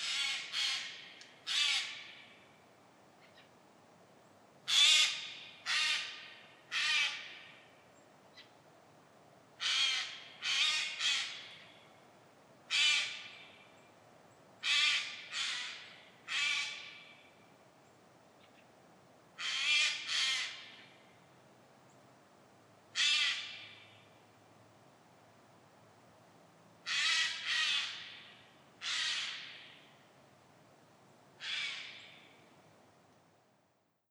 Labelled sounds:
Eurasian Jay (Garrulus glandarius)
- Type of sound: call